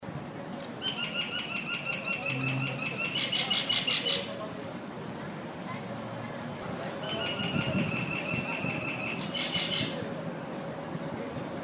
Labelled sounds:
Common Myna (Acridotheres tristis)
- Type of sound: call
- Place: Dubai, Dubai, United Arab Emirates
- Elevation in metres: 0
- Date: 2015-04-25 09:30
- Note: Recording made by smartphone, video was converted to just soundfile Bird was sitting on a balcony on the 5th floor of a hotel building Onother bird of same species near by. Both seeming nerveous, moving from one side of the balustrade to the other Plumage black